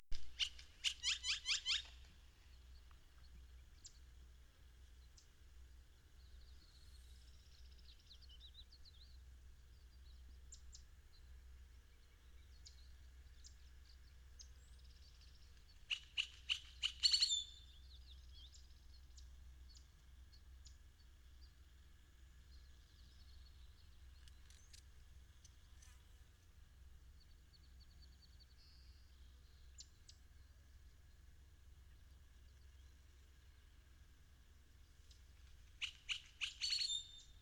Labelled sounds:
Great-tailed Grackle (Quiscalus mexicanus)
- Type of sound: song
- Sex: male
- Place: Topolobampo, Ahome, Sinaloa, Mexico
- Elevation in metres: 0
- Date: 2019-07-07 08:30